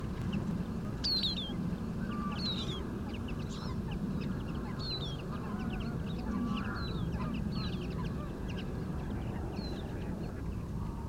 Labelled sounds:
Eurasian Siskin (Spinus spinus)
- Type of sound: flight call
- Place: Montfoort, Montfoort, Utrecht, Netherlands
- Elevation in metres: 0
- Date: 2021-10-17 08:25
- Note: Together with migrating Chaffinches